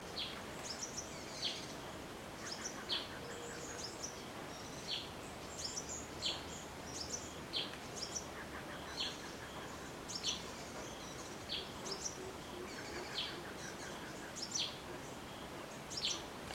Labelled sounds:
Black-headed Bulbul (Brachypodius melanocephalos)
- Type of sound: call
- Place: Karimganj, Assam, India
- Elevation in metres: 50
- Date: 2017-02-12 08:00